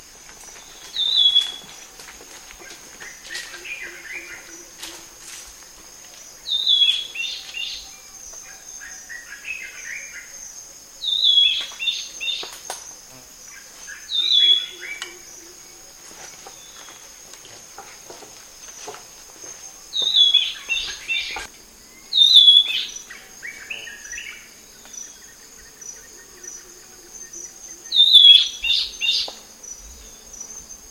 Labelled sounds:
Bornean Black-capped Babbler (Pellorneum capistratoides)
- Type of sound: song
- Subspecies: morrelli
- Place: Klias Forest Reserve, Sabah, Borneo, Malaysia
- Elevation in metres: 30
- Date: 2014-10-31 07:30